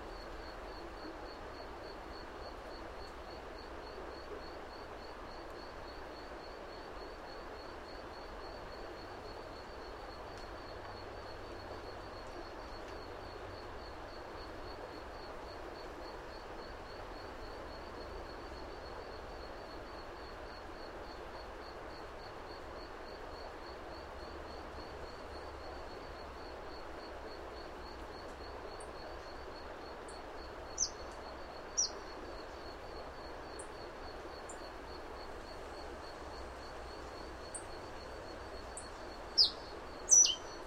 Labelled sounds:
Rusty-crowned Ground Sparrow (Melozone kieneri)